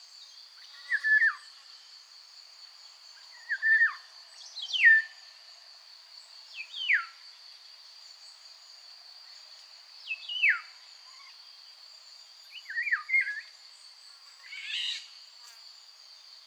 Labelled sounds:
Eurasian Golden Oriole (Oriolus oriolus)
- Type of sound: call, song
- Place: Arrondissement du Blanc (near Prissac), Indre, Centre-Val de Loire, Prissac, l'Âge, France
- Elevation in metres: 110
- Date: 2021-06-13 10:33